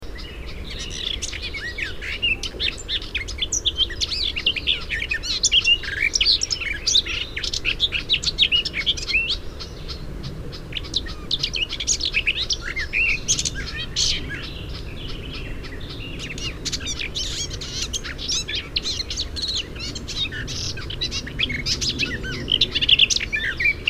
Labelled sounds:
Garden Warbler (Sylvia borin)
- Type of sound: subsong
- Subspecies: woodwardi
- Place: Warszawa, Wisła przy ul. Odkryta, Poland
- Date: 2012-06-16 15:30